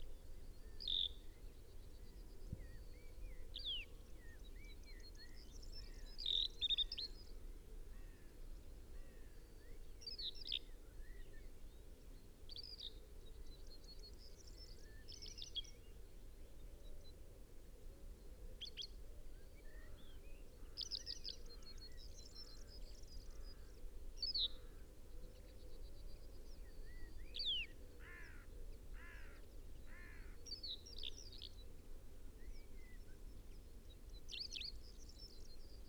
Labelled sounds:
Eurasian Skylark (Alauda arvensis)